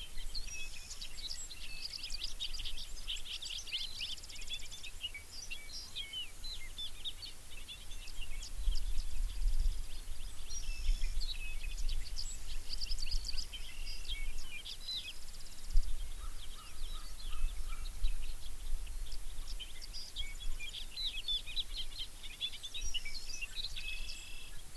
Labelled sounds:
Bobolink (Dolichonyx oryzivorus)
- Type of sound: song